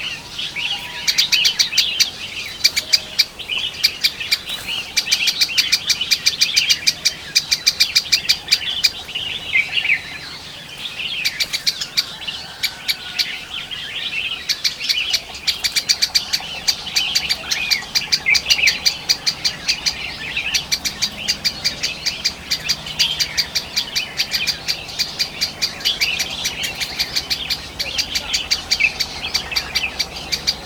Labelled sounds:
Hill Prinia (Prinia superciliaris)
- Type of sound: alarm call